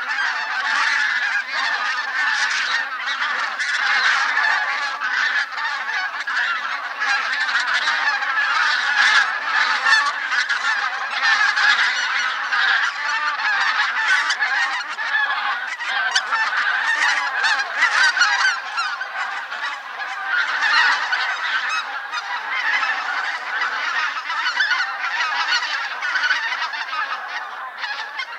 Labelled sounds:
Tundra Bean Goose (Anser serrirostris)
- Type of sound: flight call